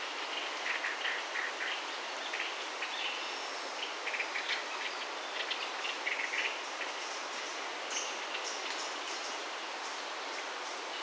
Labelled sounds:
Placid Greenbul (Phyllastrephus placidus)
- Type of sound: call
- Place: Vikongwa camp and general area, Ndundulu, Udzungwa Mts, Tanzania
- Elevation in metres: 1375
- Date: 2018-11-01 07:11
- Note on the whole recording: Volume increase and high pass filter applied using Audacity